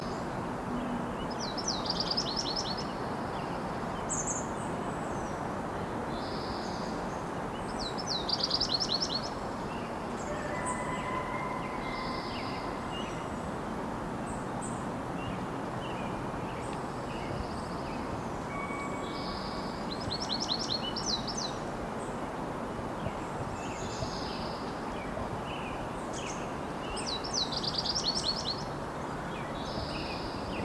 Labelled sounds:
American Goldfinch (Spinus tristis)
- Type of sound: song
- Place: Vancouver Island (near Oliver Woods Centre Pond), Nanaimo, British Columbia, Canada
- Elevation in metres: 130
- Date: 2019-06-23 19:00
- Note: Did not see bird that was hidden in foliage (poplar/cedar). Location is near a wetland in Nanaimo BC, Canada. Heard around 7pm. Mystery calls start at 0:00, 0:07, 0:14 and 0:26. Ignore the howling dog